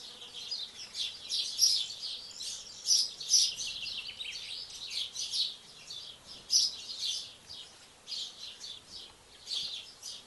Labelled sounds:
House Sparrow (Passer domesticus)